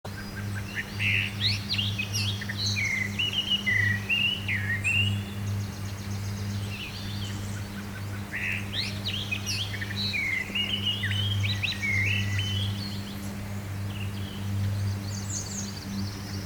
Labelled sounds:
White-throated Rock Thrush (Monticola gularis)
- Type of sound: song
- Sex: male
- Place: Gornyy Khutor, Chernigovskiy rayon, Primorskiy kray, Russian Federation
- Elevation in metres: 180
- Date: 2015-05-20 10:00